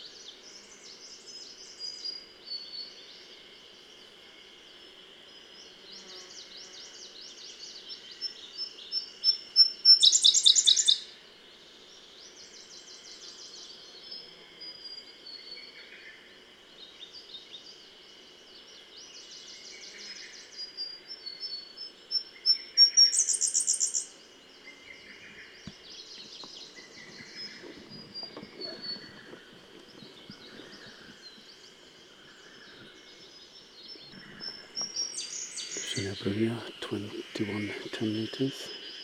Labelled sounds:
Indian Blue Robin (Larvivora brunnea)
- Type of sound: song